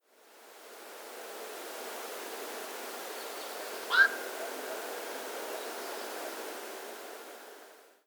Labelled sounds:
Black-crowned Night Heron (Nycticorax nycticorax)
- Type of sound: flight call
- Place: Tychy Hetmańska (near Tychy), Tychy, śląskie, Poland
- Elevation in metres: 260
- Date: 2019-05-18 02:50
- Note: Nocturnal recording in the city, high pass filter 400 Hz, 48 dB, ZOOM H1